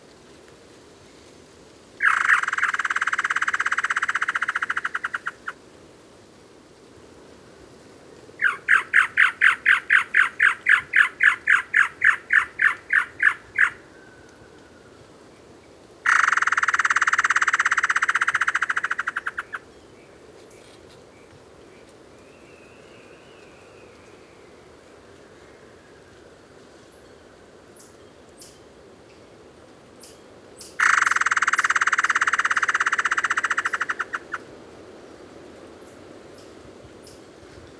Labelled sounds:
Great Antshrike (Taraba major)
- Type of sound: call, duet, subsong
- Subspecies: stagurus
- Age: adult
- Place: Damião, Paraíba, Brazil
- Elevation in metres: 600
- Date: 2022-10-31 10:30